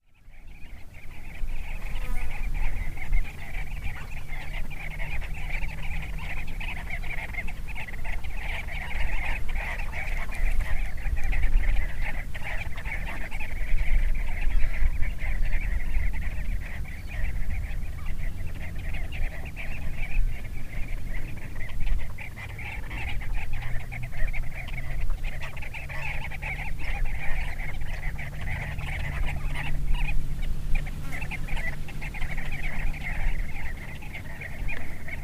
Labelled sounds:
Chestnut-bellied Sandgrouse (Pterocles exustus)
- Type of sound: flight call
- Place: Hilf - water treatment plant, Oman
- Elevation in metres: 10
- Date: 2014-10-05 08:00
- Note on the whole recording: Flocks of up to 25 circling a traditional drinking pool by beach before settling to drink